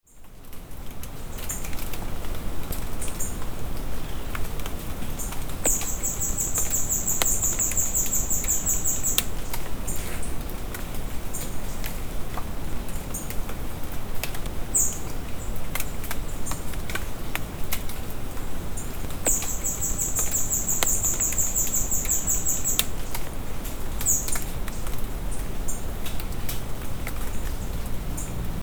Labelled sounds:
Rusty-winged Barbtail (Premnornis guttuliger)
- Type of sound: flight call, song
- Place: Reserva Natural Municipal Connye, Colombia
- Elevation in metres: 2200
- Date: 2021-12-22 15:00